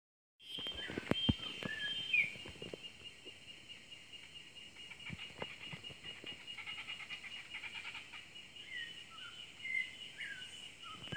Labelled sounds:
Sooty Ant Tanager (Habia gutturalis)
- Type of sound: call, song
- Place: El Paujil ProAves reserve, Colombia
- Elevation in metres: 240
- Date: 2016-07-20 10:00